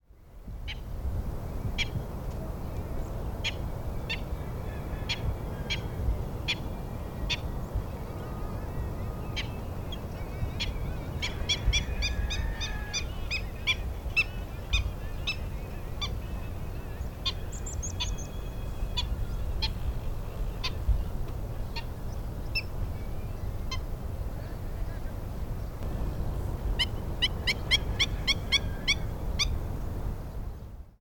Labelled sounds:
Black-winged Stilt (Himantopus himantopus)
- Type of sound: alarm call, call
- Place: Bay of Cádiz (near Poblado de Sancti Petri), Cádiz, Andalucía, Spain
- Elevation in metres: 10
- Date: 2024-01-15 09:00